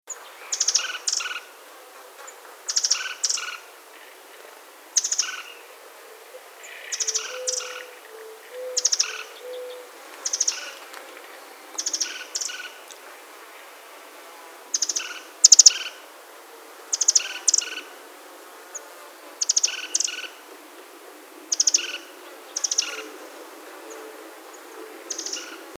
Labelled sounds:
Juniper Titmouse (Baeolophus ridgwayi)
- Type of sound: call
- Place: Horse Canyon, Las Animas Co., Colorado, United States
- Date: 2007-05-20 11:30